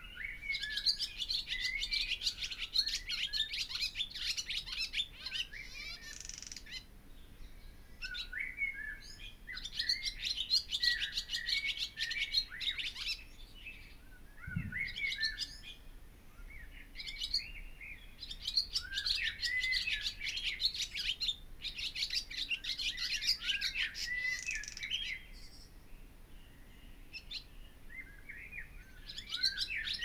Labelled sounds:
Barn Swallow (Hirundo rustica)
- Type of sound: song